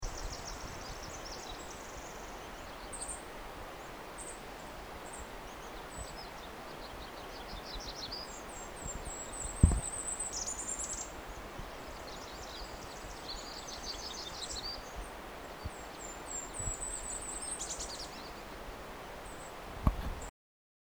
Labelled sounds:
Chestnut-backed Chickadee (Poecile rufescens)
- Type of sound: call
- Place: Forks, Jefferson County, Washington, United States
- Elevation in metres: 200
- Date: 2018-05-04 13:30
- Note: Recorded on a Tascam DR-05 with a Polsen SCL-1075, amplified on Garage Band. Group of birds recorded chattering amongst each other in shrub. Some chatter is reminiscent of Golden-crowned Kinglet which, though present in forest in general, was not present at time of recording. Humid rain forest environment on overcast day with light wind